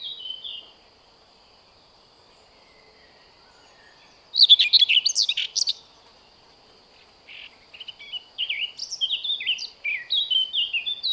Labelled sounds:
Common Whitethroat (Curruca communis)